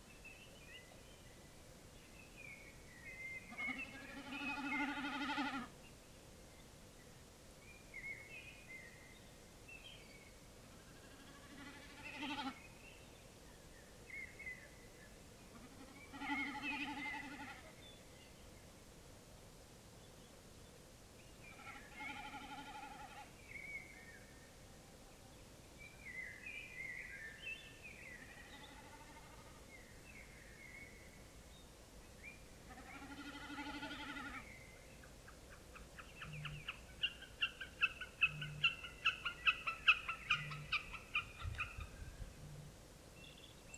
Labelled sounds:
Common Snipe (Gallinago gallinago)